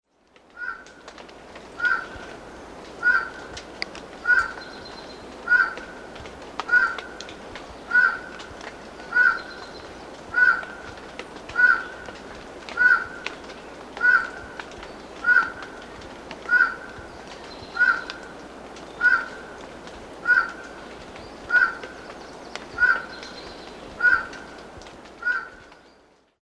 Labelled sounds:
Highland Tinamou (Nothocercus bonapartei)
- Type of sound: song
- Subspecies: plumbeiceps
- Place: Zamora-Chinchipe: Numbala bajo, Cordillera de Numbala, Ecuador
- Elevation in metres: 2050
- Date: 1998-03-25
- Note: Male, collected with mate (MECN). Moore et al. 2013: Bird Sounds of Ecuador DVD